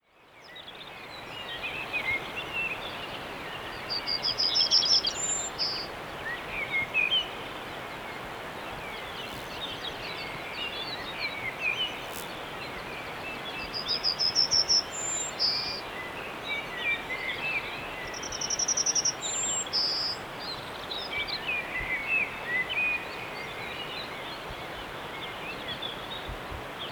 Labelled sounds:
Yellowhammer (Emberiza citrinella)
- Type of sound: song
- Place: La Jacetania (near Zuriza), Huesca, Aragón, Spain
- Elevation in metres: 1300
- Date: 2021-04-02 09:00